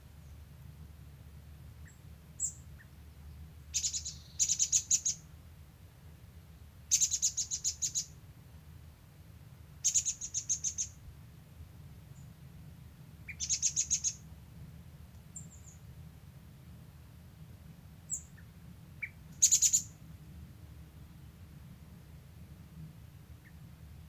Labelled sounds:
Song Thrush (Turdus philomelos)
- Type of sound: alarm call
- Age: adult
- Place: Reguengo do Fetal, Batalha, Leiria, Portugal
- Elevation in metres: 180
- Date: 2020-07-24 07:00